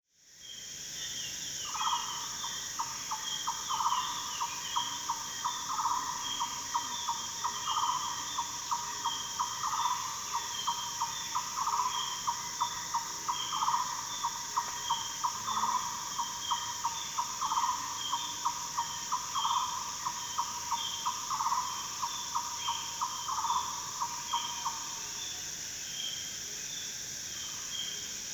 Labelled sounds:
Yellow-crowned Barbet (Psilopogon henricii)
- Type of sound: song
- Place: Mountain Lodge, Tawau Hills, Sabah, Borneo, Malaysia
- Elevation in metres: 700
- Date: 2019-09-06 16:30